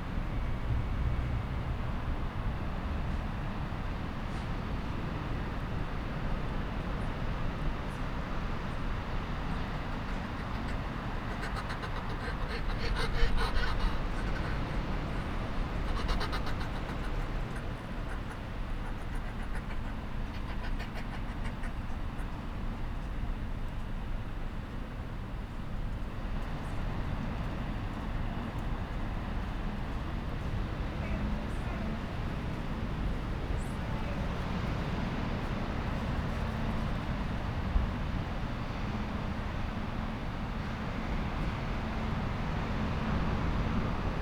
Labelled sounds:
Northern Fulmar (Fulmarus glacialis)
- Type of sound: call